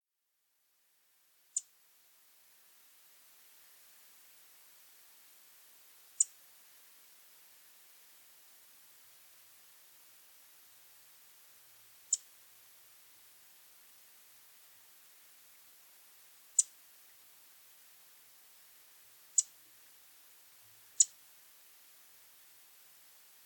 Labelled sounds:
Palm Warbler (Setophaga palmarum)
- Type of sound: call
- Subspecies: palmarum
- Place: Skidaway Island, Chatham County, GA USA, United States
- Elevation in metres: 0
- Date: 2020-12-03 06:30